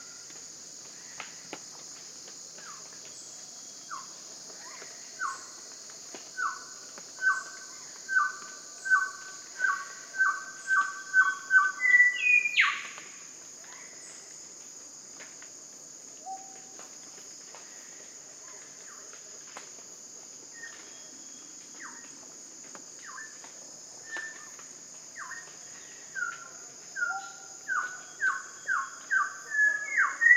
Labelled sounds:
Black-chinned Whistler (Pachycephala mentalis)
- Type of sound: song